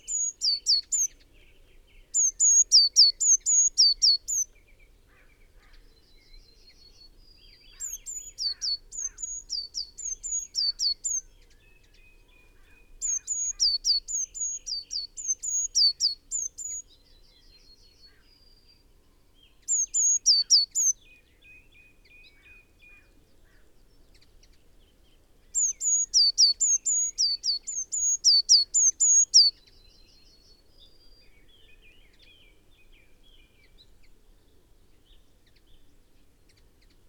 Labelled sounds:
Eurasian Blue Tit (Cyanistes caeruleus)
- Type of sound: call